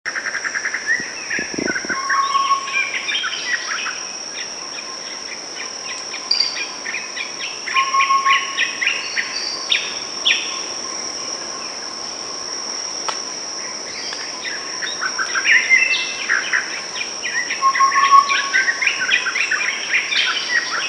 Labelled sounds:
Willard's Sooty Boubou (Laniarius willardi)
- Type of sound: song
- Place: Buhoma2, Bwindi Impenetrable Forest, Uganda
- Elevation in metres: 1500
- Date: 2012-09-05 12:30